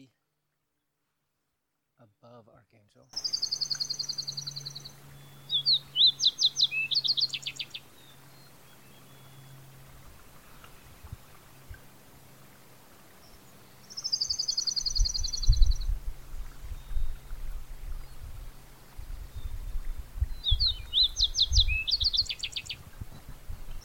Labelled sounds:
Sooty Fox Sparrow (Passerella unalaschcensis)
- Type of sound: song